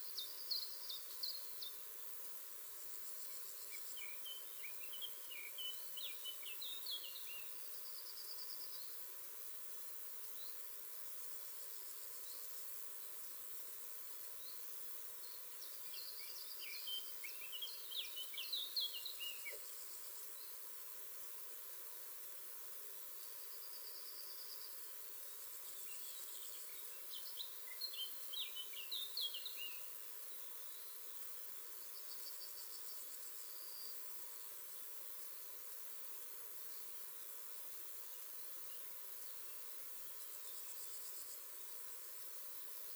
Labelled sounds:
Eurasian Blackcap (Sylvia atricapilla)
- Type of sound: song